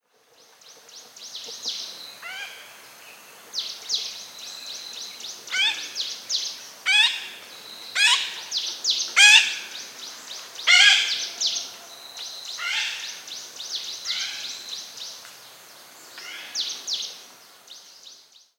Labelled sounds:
Red-breasted Parakeet (Psittacula alexandri)
- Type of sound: flight call
- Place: Sabsadao Station, Thablan National Park, Thailand
- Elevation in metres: 280
- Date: 2015-11-21 07:30